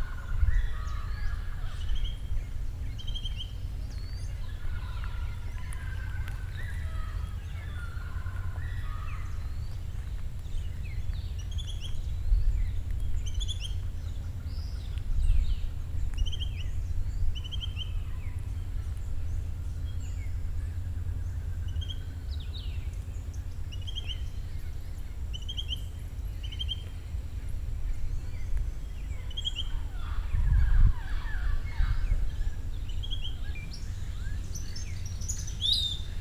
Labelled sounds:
Piratic Flycatcher (Legatus leucophaius)
- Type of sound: song